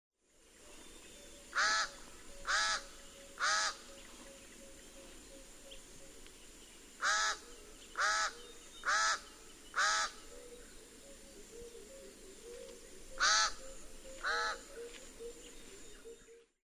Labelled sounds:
Pied Crow (Corvus albus)
- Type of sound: call
- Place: Ebekawopa (Abrafo)--"stingless bee center" forest patch, Ghana
- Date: 2022-03-23 07:00